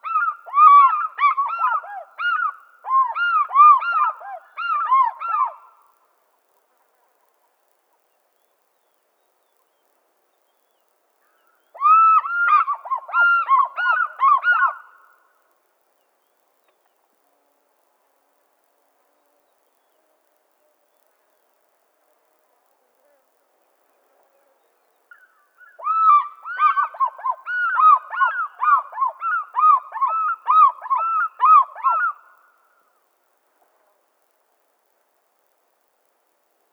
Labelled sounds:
African Fish Eagle (Haliaeetus vocifer)
- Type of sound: duet